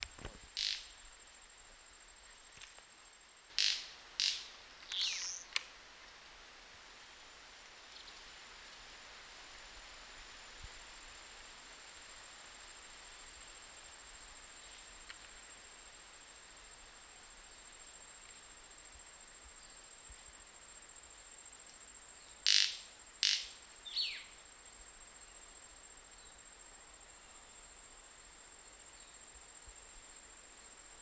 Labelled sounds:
White-collared Manakin (Manacus candei)
- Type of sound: call, song
- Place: Arenal Volcano NP (Observatory Lodge), Alajuela, Costa Rica
- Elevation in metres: 750
- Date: 2019-02-19 13:08